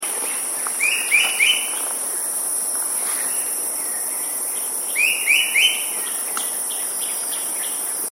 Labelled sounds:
Dusky Long-tailed Cuckoo (Cercococcyx mechowi)
- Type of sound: song
- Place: Bwindi-Impenetrable National Park, Buhoma, Uganda
- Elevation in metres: 1500
- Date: 2014-01-22